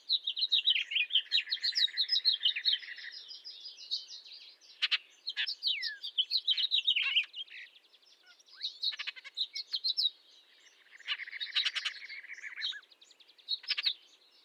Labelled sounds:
Bullock's Oriole (Icterus bullockii)